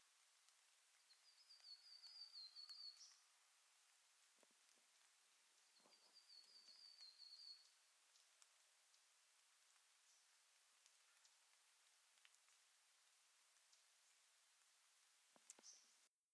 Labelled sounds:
Scarlet Robin (Petroica boodang)
- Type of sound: call, song
- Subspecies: campbelli
- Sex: female, male
- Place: Donnelly River, Shire of Nannup, Western Australia, Australia
- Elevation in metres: 260
- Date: 2017-07-08 09:00
- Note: Male singing, also female chip calls. Thought to be a different male from XC409230 and XC409231 as in a different territory